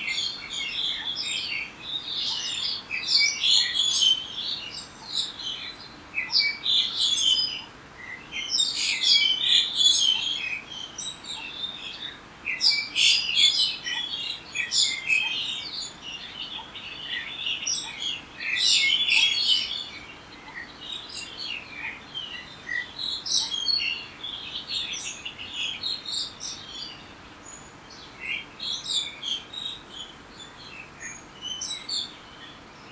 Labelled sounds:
Black-collared Starling (Gracupica nigricollis)
- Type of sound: song